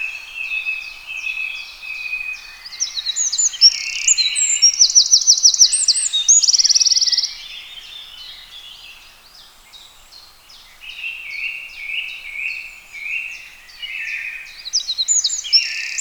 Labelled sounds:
Eurasian Wren (Troglodytes troglodytes)
- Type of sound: song
- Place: Northaw, Herts, United Kingdom
- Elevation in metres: 120
- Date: 2023-06-16 05:30